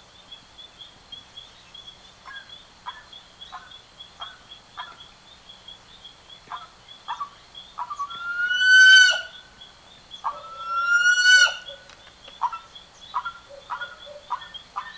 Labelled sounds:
Cauca Guan (Penelope perspicax)